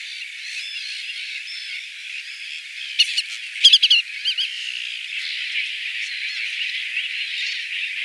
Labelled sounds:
Collared Pratincole (Glareola pratincola)
- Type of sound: flight call
- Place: Lansargues, Hérault, Occitanie, France
- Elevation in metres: 0
- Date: 2017-05-26 09:00